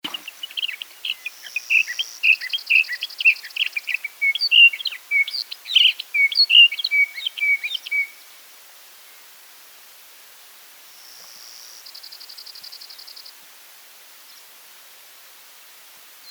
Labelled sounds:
Sage Thrasher (Oreoscoptes montanus)
- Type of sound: song
- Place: White Pine County, Nevada, United States
- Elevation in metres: 1900
- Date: 2018-05-26 06:00
- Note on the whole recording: About 80ft away in mixed sagebrush/degraded pasture with encroaching Pinyon-juniper